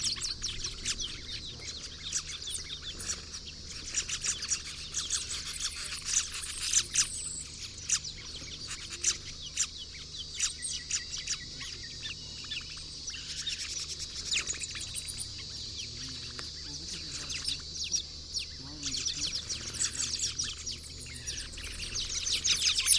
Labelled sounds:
Sakalava Weaver (Ploceus sakalava)
- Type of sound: call, song
- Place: Berenty Private Reserve, spiny forest, Madagascar
- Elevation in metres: 120
- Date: 2017-11-25 07:30